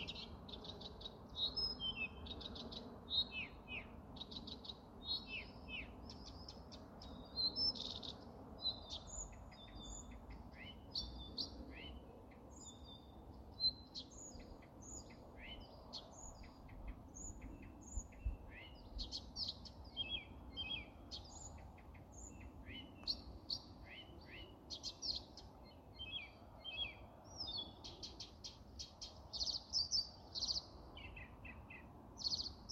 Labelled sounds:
Blyth's Reed Warbler (Acrocephalus dumetorum)
- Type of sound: song